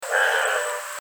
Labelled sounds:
Eastern Cattle Egret (Bubulcus coromandus)
- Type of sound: call, song
- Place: Shrigao, Bicholim, North Goa, Goa, India
- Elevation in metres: 0
- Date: 2014-02-01 10:05